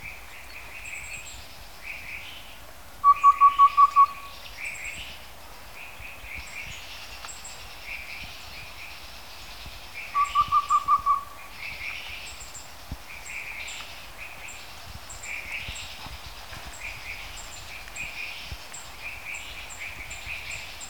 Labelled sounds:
Slender-billed Scimitar Babbler (Pomatorhinus superciliaris)
- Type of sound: song
- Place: Mount Victoria, Myanmar
- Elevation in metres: 2530
- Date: 2019-02-16 10:23
- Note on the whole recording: One of 2 birds present, hidden in vegetation